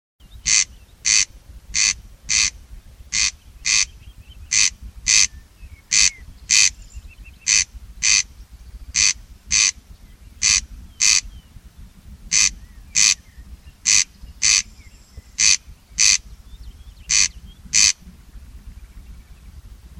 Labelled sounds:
Corn Crake (Crex crex)
- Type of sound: song
- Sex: male
- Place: Sveti Iliya, Strelcha, Pazardzhik Province, Bulgaria
- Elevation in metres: 480
- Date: 2015-05-01 15:22